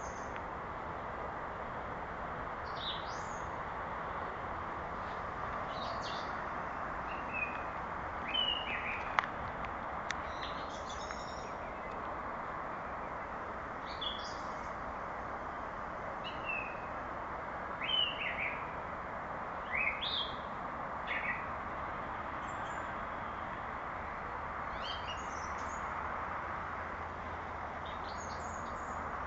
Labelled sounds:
Song Thrush (Turdus philomelos)
- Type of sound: song